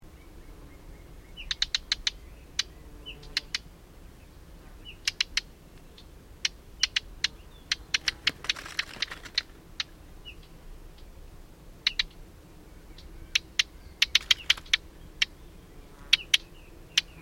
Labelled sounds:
Whinchat (Saxicola rubetra)
- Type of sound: alarm call
- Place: Horni Lipka, Kralicky Sneznik Mts., Eastern Bohemia, Czech Republic
- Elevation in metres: 700
- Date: 2009-06-18 21:20
- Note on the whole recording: Alarm call near nest with youngs